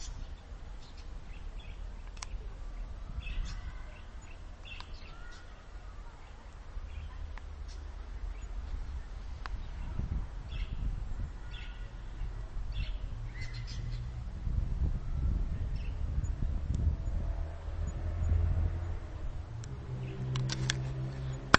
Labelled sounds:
Common Starling (Sturnus vulgaris)
- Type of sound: call
- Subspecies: vulgaris
- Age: adult
- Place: Gmina Kęty (near Kęty), Powiat oświęcimski, Małopolskie, Poland
- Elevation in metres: 280
- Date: 2021-03-03 14:24